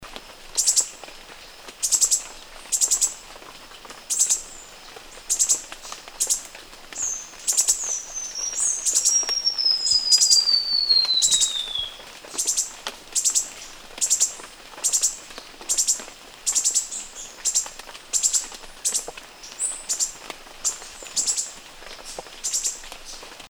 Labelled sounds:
Sharp-tailed Streamcreeper (Lochmias nematura)
- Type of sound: canto
- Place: Cachoeira da Araponga, Apiai-SP, São Paulo, Brazil
- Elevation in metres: 590
- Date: 2017-03-20 11:20
- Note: habitat:Mata Atlântica; recorder:Sony PCM-M10; microphone:Sennheiser ME-066; volume setting:5.; weather:Nublado